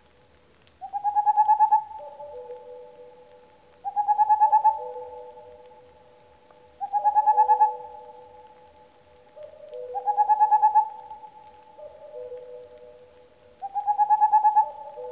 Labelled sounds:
Boreal Owl (Aegolius funereus)
- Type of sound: song